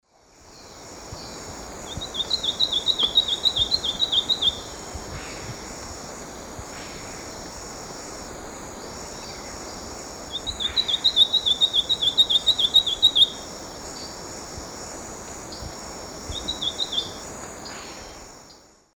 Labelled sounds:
Olivaceous Greenlet (Hylophilus olivaceus)
- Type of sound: song
- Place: Napo: Narupa, Ecuador
- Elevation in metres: 1200
- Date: 2001-03-12